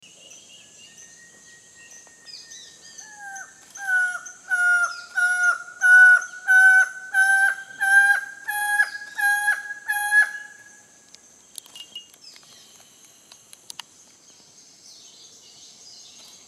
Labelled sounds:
Slaty-backed Forest Falcon (Micrastur mirandollei)
- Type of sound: song
- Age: adult
- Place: Corregimiento de Cristóbal (near Gamboa), Colón, Provincia de Colón, Panama
- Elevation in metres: 40
- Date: 2021-11-25 07:26